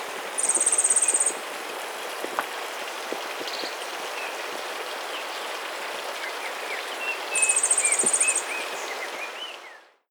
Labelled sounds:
Yellow-faced Grassquit (Tiaris olivaceus)
- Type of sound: song
- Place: Ukuku Rural Lodge, Juntas, Ibague, Tolima, Colombia @ (4.5585, -75.3275), Colombia
- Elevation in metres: 1900
- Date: 2020-02-15 10:00